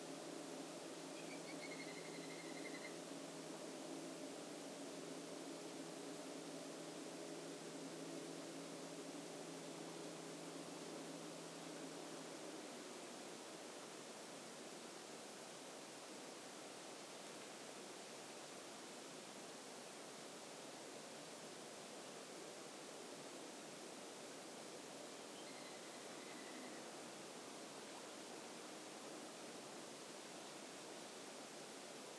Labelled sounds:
Little Grebe (Tachybaptus ruficollis)
- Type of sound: flight call, nocturnal flight call
- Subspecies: ruficollis
- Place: Knott End-on-Sea, Fylde, Lancashire, England, United Kingdom
- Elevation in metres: 0
- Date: 2018-05-18 00:02